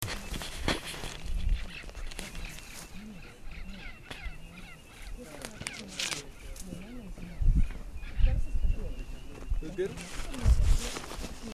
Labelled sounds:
Scaly-naped Amazon (Amazona mercenarius)
- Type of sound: flight call
- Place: RNA El Dorado, Sierra de Santa Marta, Magdalena, Colombia
- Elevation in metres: 2200